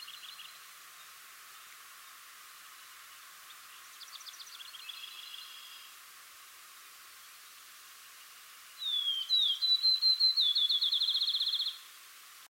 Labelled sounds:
Field Sparrow (Spizella pusilla)
- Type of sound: song